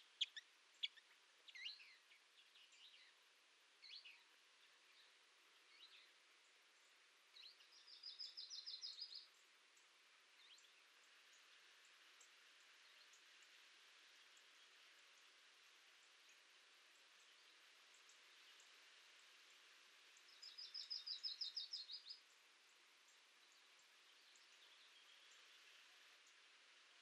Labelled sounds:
Thick-billed Kingbird (Tyrannus crassirostris)
- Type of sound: call